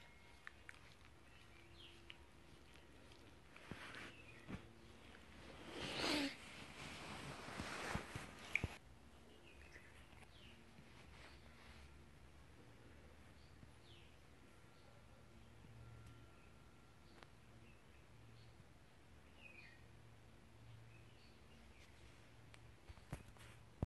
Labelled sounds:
Black Sparrowhawk (Accipiter melanoleucus)